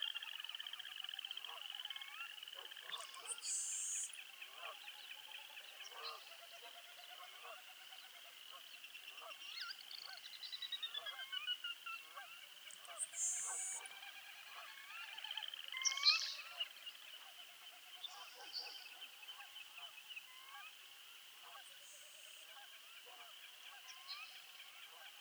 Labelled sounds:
LeConte's Sparrow (Ammospiza leconteii)
- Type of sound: song